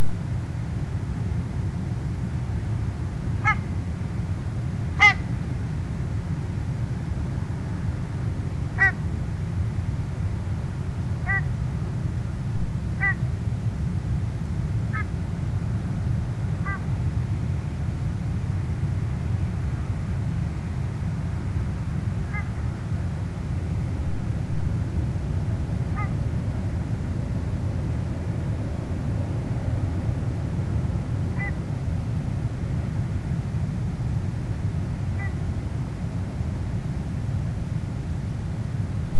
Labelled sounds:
Barnacle Goose (Branta leucopsis)
- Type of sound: flight call
- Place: Tory Island, County Donegal, County Donegal, Ireland
- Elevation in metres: 10
- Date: 2021-10-05 08:00